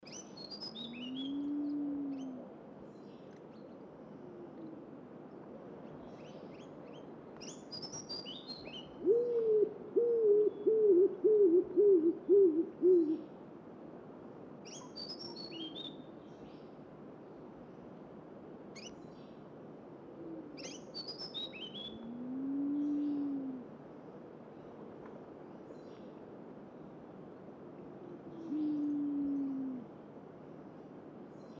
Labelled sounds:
Pink-headed Imperial Pigeon (Ducula rosacea)
- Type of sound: song
- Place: Melihara, near Los Palos, East Timor
- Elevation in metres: 380
- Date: 2005-05-14